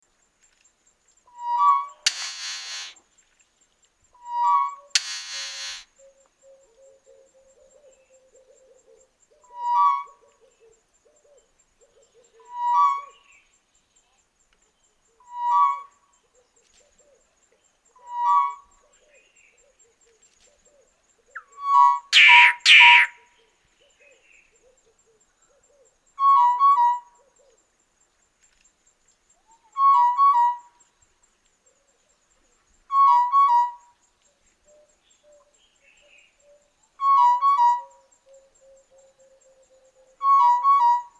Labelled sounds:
Ethiopian Boubou (Laniarius aethiopicus)
- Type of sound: song
- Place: Melka Ghebdu, Ethiopia
- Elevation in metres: 1300
- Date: 2014-12-21 16:30
- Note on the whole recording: song duet from the same pair as in XC277881, in response to playback